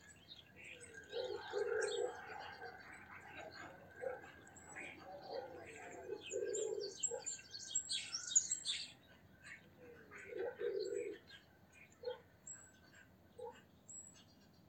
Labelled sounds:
Common Wood Pigeon (Columba palumbus)
- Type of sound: subsong
- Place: Soto del Real, Spain
- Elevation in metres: 950
- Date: 2020-02-11 14:29